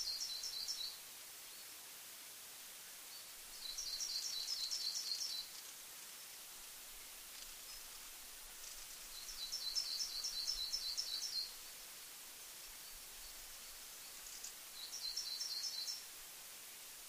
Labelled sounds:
Coal Tit (Periparus ater)